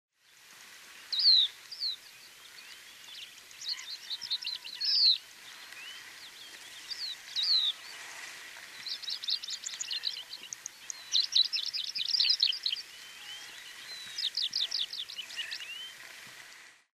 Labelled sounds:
Red-capped Lark (Calandrella cinerea)